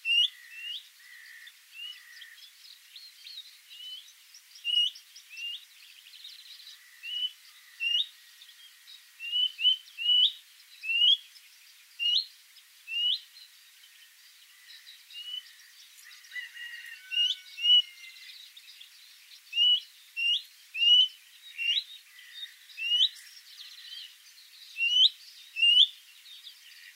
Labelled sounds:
Willow Warbler (Phylloscopus trochilus)